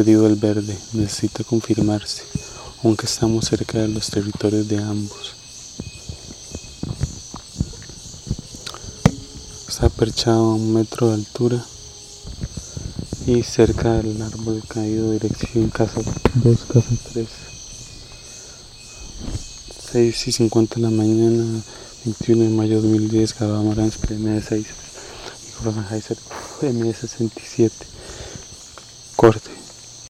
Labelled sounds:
Long-billed Hermit (Phaethornis longirostris)
- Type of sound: song